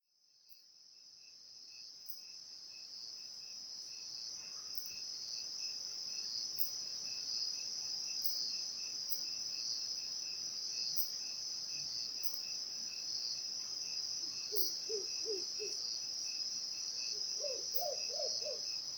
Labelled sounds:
Mottled Owl (Strix virgata)
- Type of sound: song
- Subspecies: borelliana
- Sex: female, male
- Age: adult
- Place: Península de Andresito, departamento General Manuel Belgrano, Misiones, Argentina
- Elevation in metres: 240
- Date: 2020-12-27 00:50
- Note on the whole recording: Una pareja vocalizando en estrato medio, borde de selva